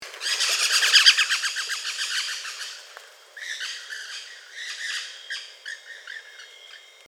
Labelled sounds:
Crimson-bellied Parakeet (Pyrrhura perlata)
- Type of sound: call
- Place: Cristalino Jungle Lodge, MT, Brazil
- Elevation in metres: 250
- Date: 2009-08-29 13:50